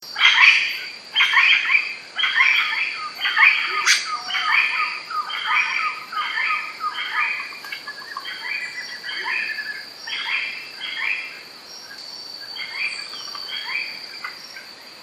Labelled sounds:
Orange-winged Amazon (Amazona amazonica)
- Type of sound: flight call, song
- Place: Porto Franco, Maranhão Ecopousada Brasil, Brazil
- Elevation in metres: 280
- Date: 2019-07-14 6:50